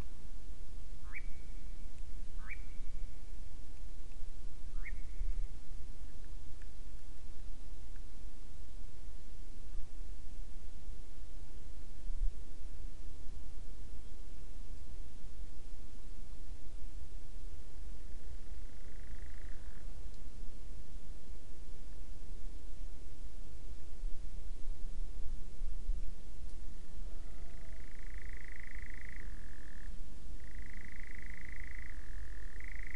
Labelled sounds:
European Nightjar (Caprimulgus europaeus)
- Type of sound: call